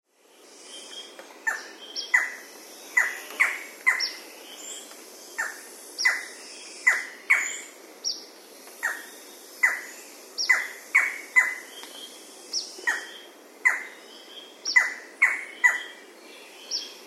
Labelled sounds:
Barred Forest Falcon (Micrastur ruficollis)
- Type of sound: call
- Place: Reserva Las Tangaras, Mindo, Pichincha, Ecuador
- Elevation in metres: 1400
- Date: 2013-12-17 06:16